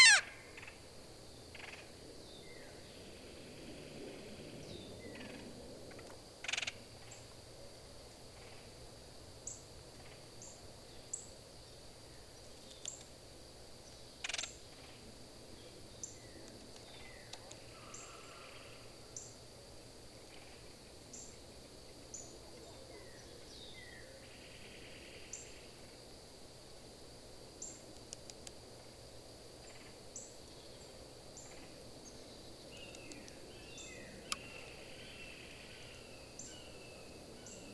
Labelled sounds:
Red-shouldered Hawk (Buteo lineatus)
- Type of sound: call